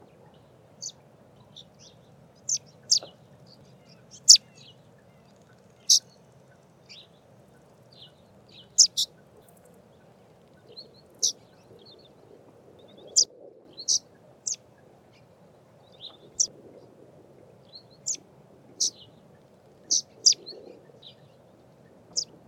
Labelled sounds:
Scaly-feathered Weaver (Sporopipes squamifrons)
- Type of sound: song
- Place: Inxuba Yethemba Local Municipality (near Cradock), Stormberg District, Eastern Cape, South Africa
- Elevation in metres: 1000
- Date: 2021-12-09 08:00